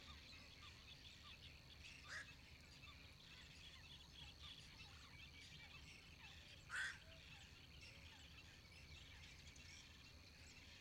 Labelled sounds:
Black-crowned Night Heron (Nycticorax nycticorax)
- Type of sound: flight call
- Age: adult
- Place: Montsià (near Els Muntells), Tarragona, Catalunya, Spain
- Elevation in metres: 0
- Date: 2022-05-20 08:00